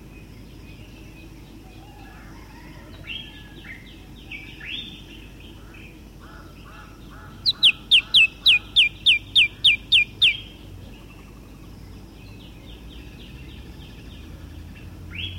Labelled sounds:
Splendid Sunbird (Cinnyris coccinigastrus)
- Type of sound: song